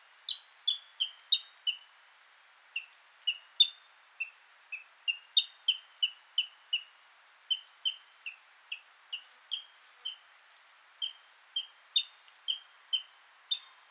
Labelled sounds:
Water Rail (Rallus aquaticus)
- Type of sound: call